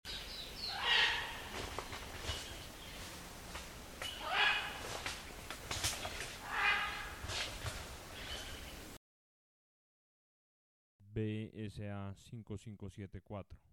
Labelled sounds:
Scarlet Macaw (Ara macao)
- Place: PNN Chiribiquete, cunaré- Amú, Colombia
- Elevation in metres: 350
- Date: 2001-01-02